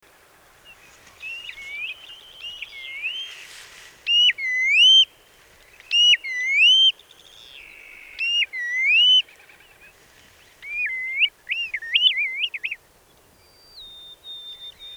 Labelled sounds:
Pacific Golden Plover (Pluvialis fulva)
- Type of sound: call, song
- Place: Mile 27 Ridge, Teller Highway, Nome Census Area, Alaska, United States
- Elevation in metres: 170
- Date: 2013-06-02 23:00
- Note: natural vocalizations; song from the same male bird as in XC141711 in a prolonged flight display (only the tail end of the display recorded), and then calls as it landed on the ground